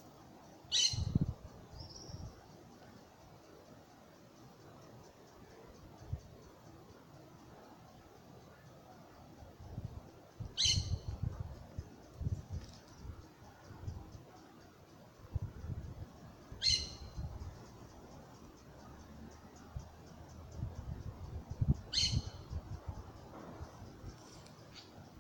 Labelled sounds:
Orange-chinned Parakeet (Brotogeris jugularis)
- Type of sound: call